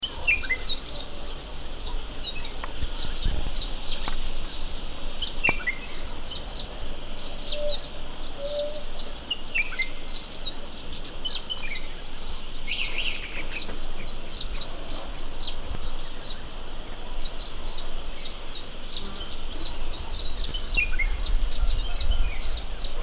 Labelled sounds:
Brown-winged Parrotbill (Sinosuthora brunnea)
- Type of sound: call
- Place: First Bend in the Yangtze River, Yunnan, China
- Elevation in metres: 1830
- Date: 2012-06-14 07:00
- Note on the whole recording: In the understory below tall trees near the river. Group of around ten birds, giving various chattering calls and occasional quite, plaintive tiu-tiu